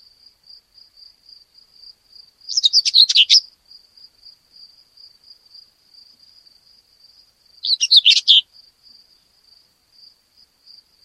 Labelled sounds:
Common Whitethroat (Curruca communis)
- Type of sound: song